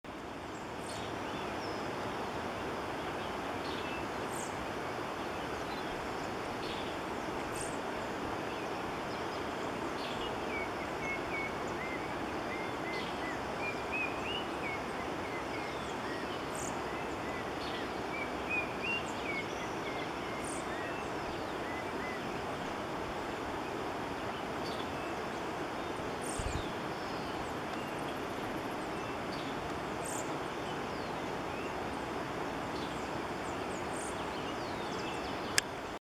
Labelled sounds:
Turquoise Dacnis (Dacnis hartlaubi)
- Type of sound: song
- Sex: male
- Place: Reserva Natural la playita Apia, Risaralda, Colombia
- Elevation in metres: 1500
- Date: 2013-08-05 17:30
- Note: Macho vocalmente muy activo,en el dosel de un nogal cafetero